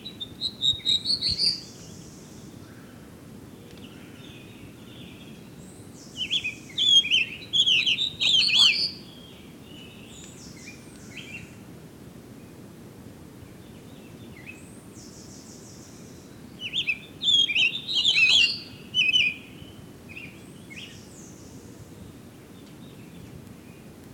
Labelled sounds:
Plumbeous-backed Thrush (Turdus reevei)
- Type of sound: song